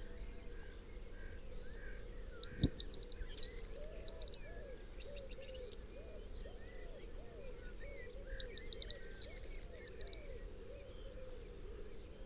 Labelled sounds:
Corn Bunting (Emberiza calandra)